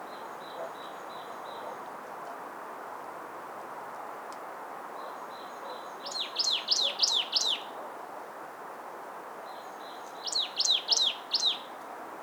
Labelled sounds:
Marsh Tit (Poecile palustris)